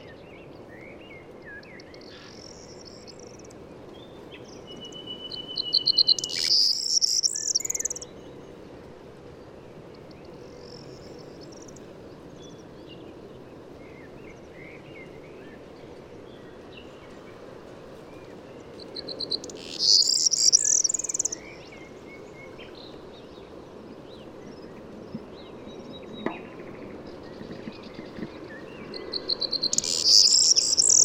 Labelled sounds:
Corn Bunting (Emberiza calandra)
- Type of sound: song